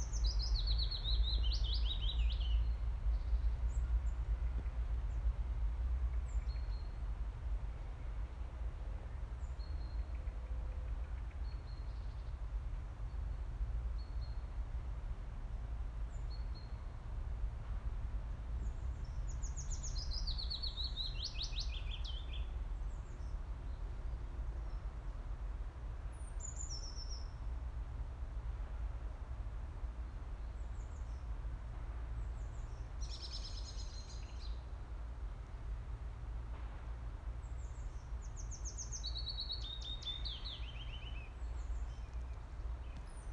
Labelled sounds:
Willow Warbler (Phylloscopus trochilus)
- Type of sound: song